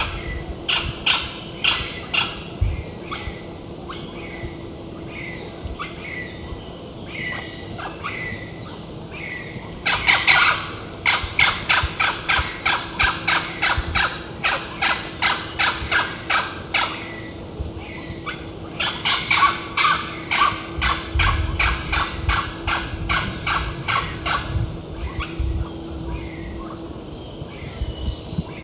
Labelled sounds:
Russet-backed Oropendola (Psarocolius angustifrons)
- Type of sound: call